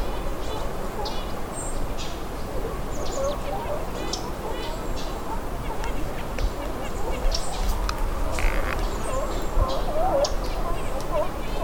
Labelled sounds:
Black-throated Grey Warbler (Setophaga nigrescens)
- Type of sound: call